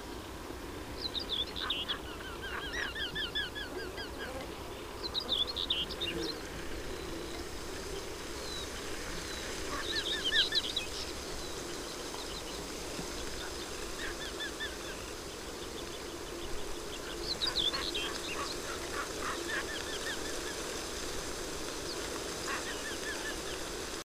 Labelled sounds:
Eurasian Hobby (Falco subbuteo)
- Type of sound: call